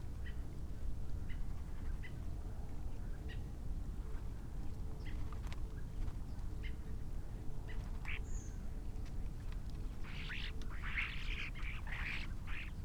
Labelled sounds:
Common Starling (Sturnus vulgaris)